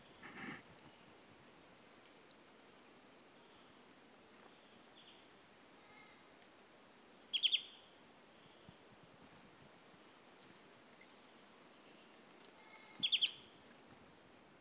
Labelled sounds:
Thick-billed Euphonia (Euphonia laniirostris)